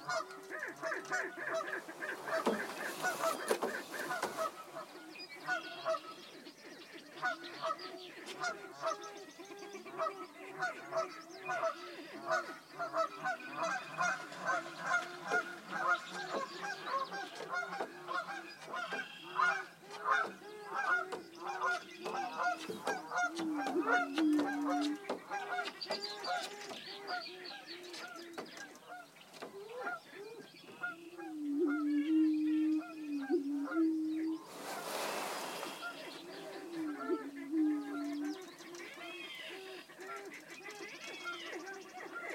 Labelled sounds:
Greater Prairie Chicken (Tympanuchus cupido)
- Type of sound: song